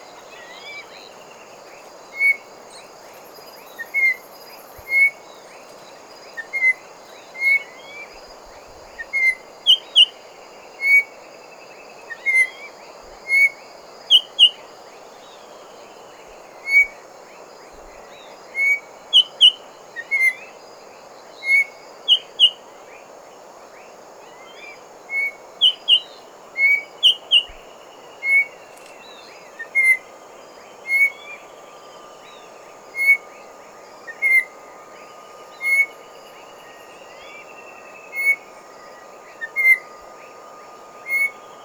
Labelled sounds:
Yellow Oriole (Icterus nigrogularis)
- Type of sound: song